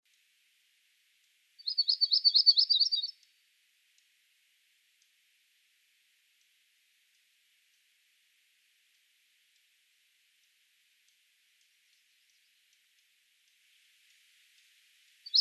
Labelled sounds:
Audubon's Warbler (Setophaga auduboni)
- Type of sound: song
- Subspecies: auduboni
- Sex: male
- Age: adult
- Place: Lamoille Canyon, Ruby Mountains, Nevada, United States
- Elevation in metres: 2800
- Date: 2018-06-11 08:16
- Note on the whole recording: singing from high in an isolated limber pine on a steep slope; interval altered at 2:22 by three minutes, presumed the same bird; S. a. memorabilis of some taxonomies